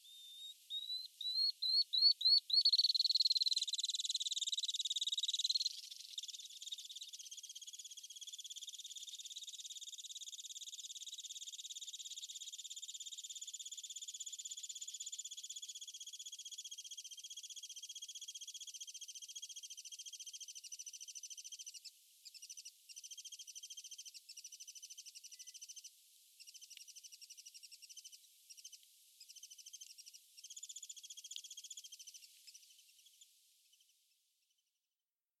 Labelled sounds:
Mouse-colored Thistletail (Asthenes griseomurina)
- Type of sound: call
- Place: Cajanuma, Podocarpus NP, Ecuador
- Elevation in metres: 2500
- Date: 2014-12-18 07:30